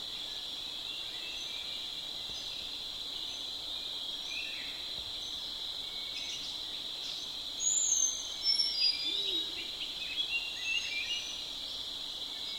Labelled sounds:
White-throated Jungle Flycatcher (Vauriella albigularis)
- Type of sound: song